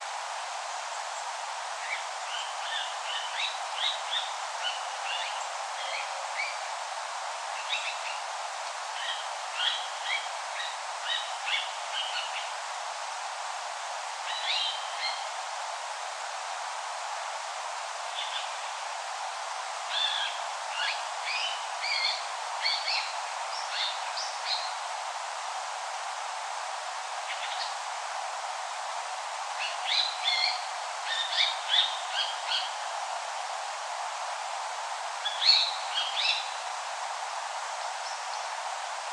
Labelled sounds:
Song Thrush (Turdus philomelos)
- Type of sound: song
- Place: Augsburg-Siebenbrunn - KrKoWie, Germany
- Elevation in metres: 490
- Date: 2012-09-29